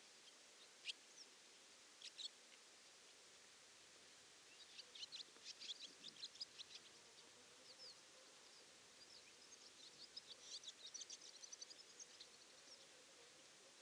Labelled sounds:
Barn Swallow (Hirundo rustica)
- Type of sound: flight call
- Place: Zavkhan, Uvs, Mongolia
- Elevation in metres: 1100
- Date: 2022-09-05 18:30